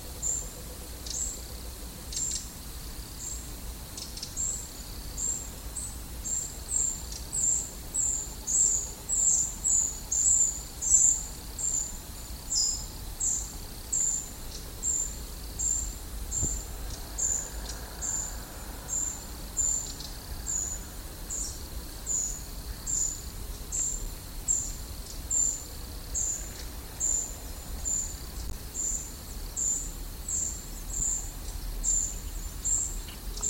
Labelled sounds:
Eurasian Wren (Troglodytes troglodytes)
- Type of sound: begging call
- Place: Parque do Bom Jesus (near Braga), Braga, Braga, Portugal
- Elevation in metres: 400
- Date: 2022-07-28 10:56